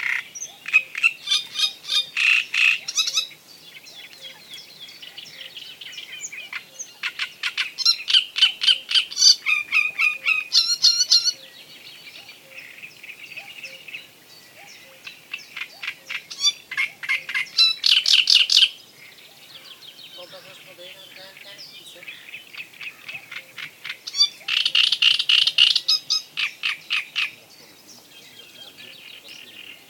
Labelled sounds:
Great Reed Warbler (Acrocephalus arundinaceus)
- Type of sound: song